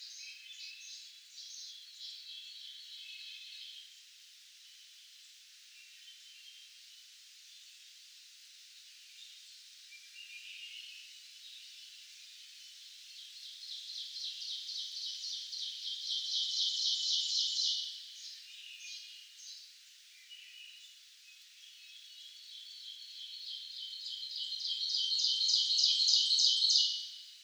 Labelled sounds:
Ovenbird (Seiurus aurocapilla)
- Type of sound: song